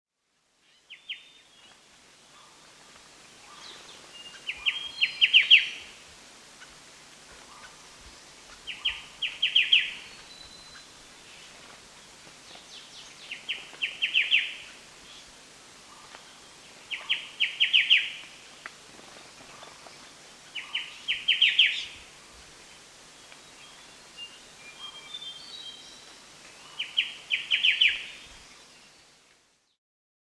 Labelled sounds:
Dalat Shrike-babbler (Pteruthius annamensis)
- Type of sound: song
- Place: Mount Lang Bian, Vietnam
- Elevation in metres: 2000